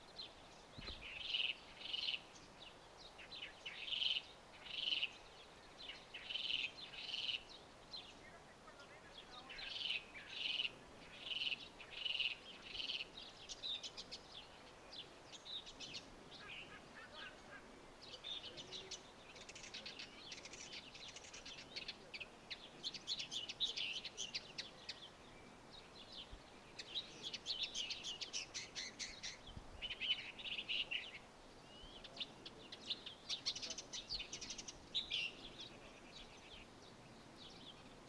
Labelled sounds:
Woodchat Shrike (Lanius senator)